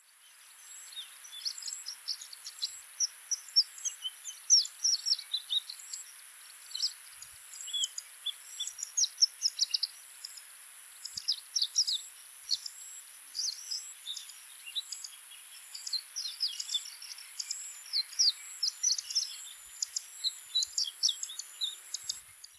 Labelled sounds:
Horsfield's Bush Lark (Mirafra javanica)
- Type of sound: song
- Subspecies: williamsoni
- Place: That Luang lake & fields, Vientiane Prefecture, Laos
- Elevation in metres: 170
- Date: 2021-08-16 08:55
- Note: Singing while perched on a small bush, 1.5-2m above ground; seen only poorly, rather dark Mirafra lark, song very different from Indochinese BL